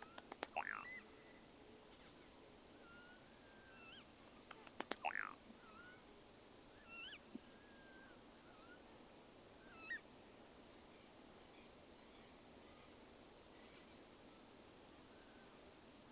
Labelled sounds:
Andean Duck (Oxyura ferruginea)
- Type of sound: song